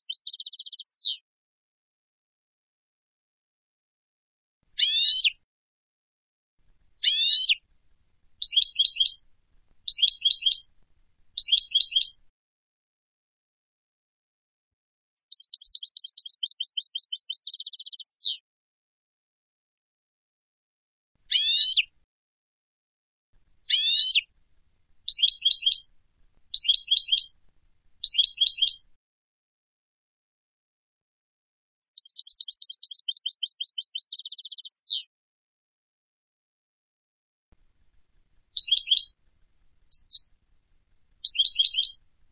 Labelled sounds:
European Goldfinch (Carduelis carduelis)
- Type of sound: song